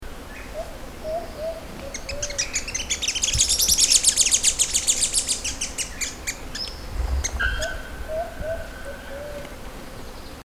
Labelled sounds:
Bay-ringed Tyrannulet (Phylloscartes sylviolus)
- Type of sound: song
- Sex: female, male
- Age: adult
- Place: Miracatu, São Paulo, Brazil
- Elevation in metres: 480
- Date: 2022-07-09 08:00